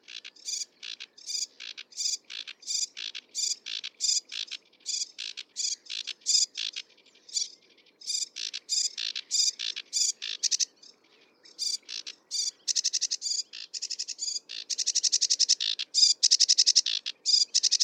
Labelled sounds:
Sedge Warbler (Acrocephalus schoenobaenus)
- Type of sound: song